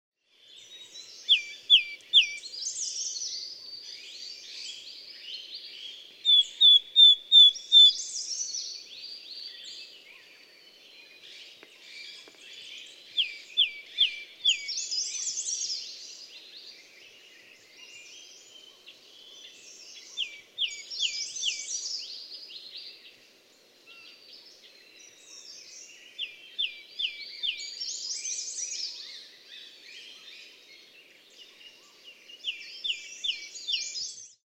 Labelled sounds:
Green-backed Tit (Parus monticolus)
- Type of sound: song
- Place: Sattal, Nainital, Uttarakhand, India
- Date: 2019-04-15 07:00